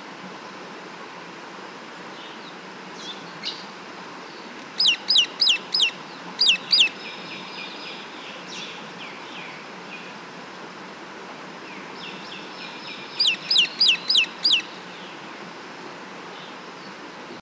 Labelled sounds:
Common Myna (Acridotheres tristis)
- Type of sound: song